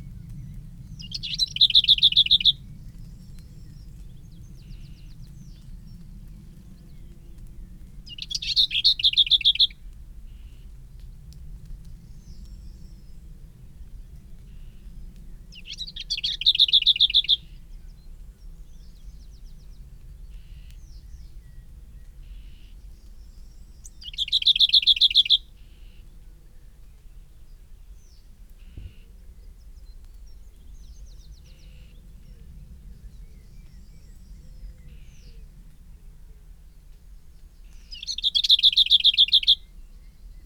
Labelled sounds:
Lesser Whitethroat (Curruca curruca)
- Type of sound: song